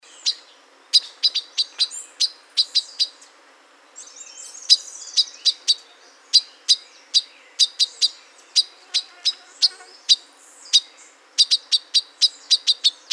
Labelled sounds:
Huallaga Tanager (Ramphocelus melanogaster)
- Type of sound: call
- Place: Quebrada Mishquiyacu, Moyobamba, San Martin, Peru
- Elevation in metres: 1000
- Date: 2009-12-22 12:30